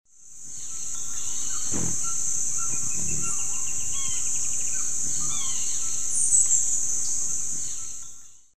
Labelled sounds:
Gould's Jewelfront (Heliodoxa aurescens)
- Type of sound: flight call
- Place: Loreto: right (w) bank Río Morona, ca. 54 km NNW of mouth of river, Peru
- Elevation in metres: 140